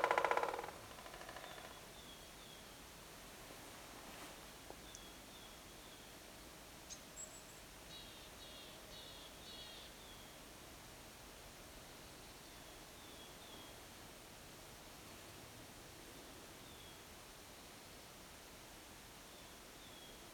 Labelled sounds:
Eurasian Three-toed Woodpecker (Picoides tridactylus)
- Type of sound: drumming